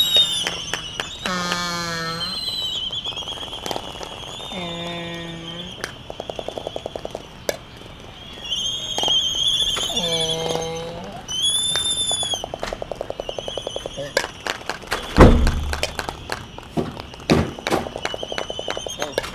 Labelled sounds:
Laysan Albatross (Phoebastria immutabilis)